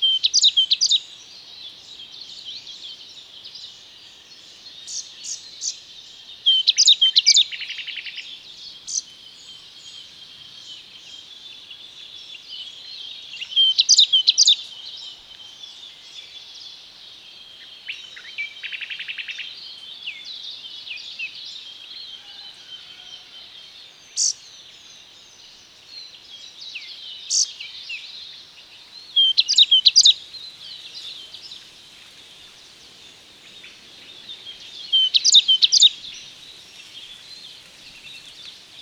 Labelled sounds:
Cardinal Myzomela (Myzomela cardinalis)
- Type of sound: song